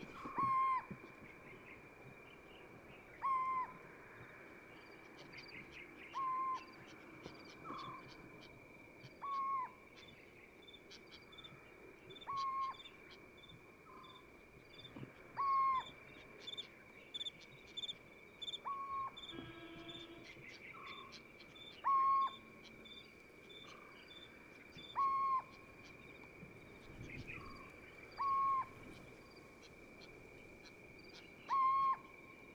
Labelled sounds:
Arabian Scops Owl (Otus pamelae)
- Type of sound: song
- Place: Bani Mazin, Asir Principality, Aseer Province, Saudi Arabia
- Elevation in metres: 2500
- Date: 2024-03-02 17:30